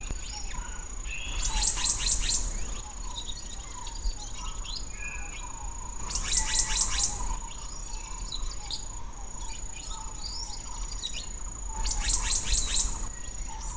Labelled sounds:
Black-naped Monarch (Hypothymis azurea)
- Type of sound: call
- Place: Satchori National Park, Bangladesh
- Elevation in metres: 80
- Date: 2019-03-11 05:30